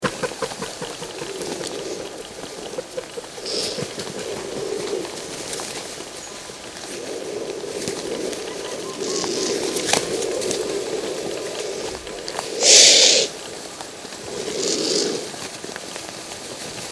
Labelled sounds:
Black Vulture (Coragyps atratus)
- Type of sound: call
- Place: Estação Veracruz, Porto Seguro, BA, Brazil
- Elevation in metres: 70
- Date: 2012-04-22 10:00